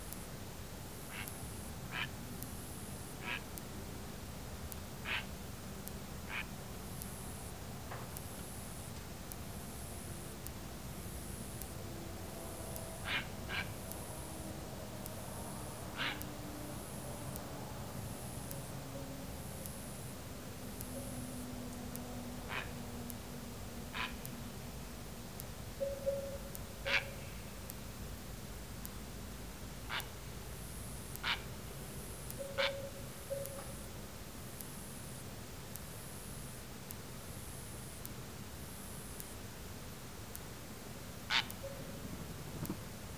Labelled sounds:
Purple Heron (Ardea purpurea)
- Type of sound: nocturnal flight call
- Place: Lasseubetat, Pyrénées-Atlantiques, Nouvelle-Aquitaine, France
- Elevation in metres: 300
- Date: 2023-08-21 02:52